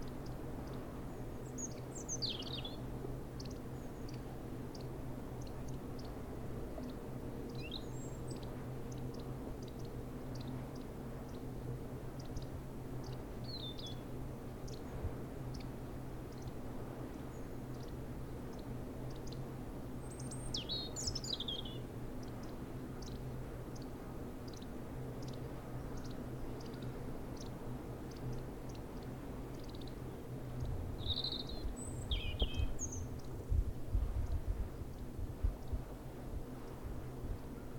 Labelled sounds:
Yellowhammer (Emberiza citrinella)
- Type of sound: call